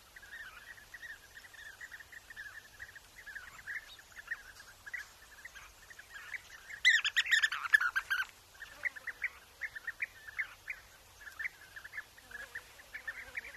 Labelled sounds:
European Bee-eater (Merops apiaster)